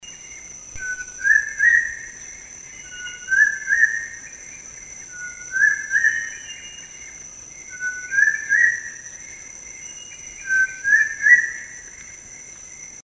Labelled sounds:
Dusky Long-tailed Cuckoo (Cercococcyx mechowi)
- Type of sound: song
- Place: Ankasa Game Reserve, Ghana
- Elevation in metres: 80
- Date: 2014-03-22 07:00
- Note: Heard and recorded in a isolated tree and then only seen in flight at it flew out